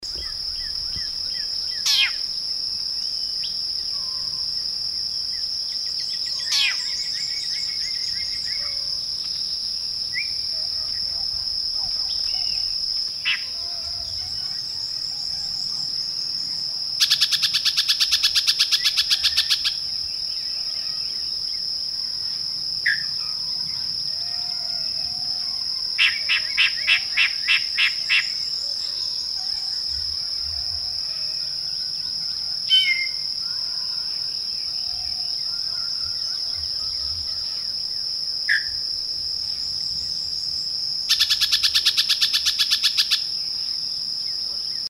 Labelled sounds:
Yellow-breasted Chat (Icteria virens)
- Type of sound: call, song
- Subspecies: virens
- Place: Seven Islands Wildlife Refuge, Knoxville, Tennessee, United States
- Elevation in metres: 150
- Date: 2012-06-17